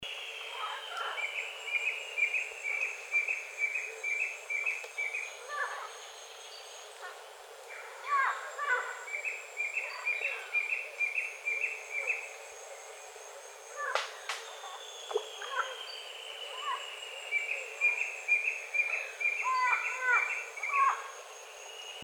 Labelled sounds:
Klages's Antwren (Myrmotherula klagesi)
- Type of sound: song
- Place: Novo Airao, Amazonas, Brazil
- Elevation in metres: 20
- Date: 2012-06-30 08:00